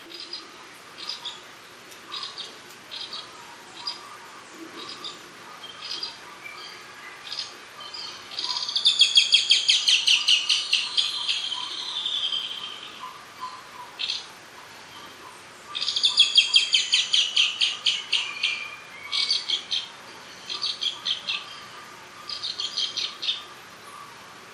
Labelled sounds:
Amazon Kingfisher (Chloroceryle amazona)
- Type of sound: call, song
- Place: Caldas Novas-Goiás: Pousada Jardim das Primaveras, Brazil
- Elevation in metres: 700
- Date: 2022-08-26 8:37